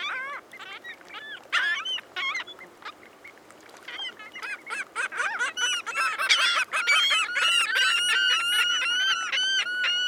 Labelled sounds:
Laughing Gull (Leucophaeus atricilla)
- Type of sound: call